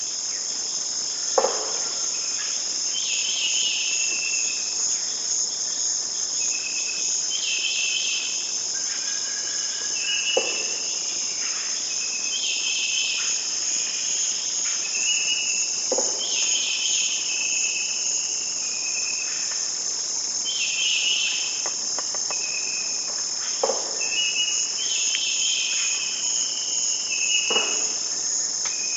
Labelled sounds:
Red-necked Woodpecker (Campephilus rubricollis)
- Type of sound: drumming
- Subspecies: rubricollis
- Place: Cuyabeno National Park, Scumbios, Ecuador
- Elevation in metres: 220
- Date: 2013-05-07 08:00
- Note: In terra firme forest. This particular bird was not seen but the species was seen short before and after at the same place